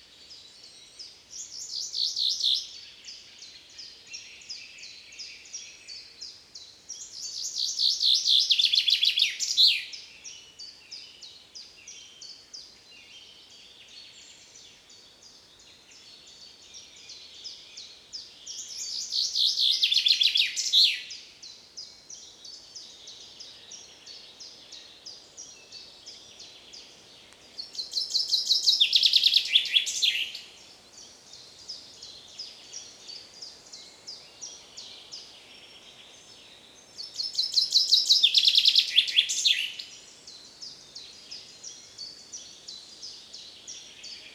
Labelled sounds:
Common Chaffinch (Fringilla coelebs)
- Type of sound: song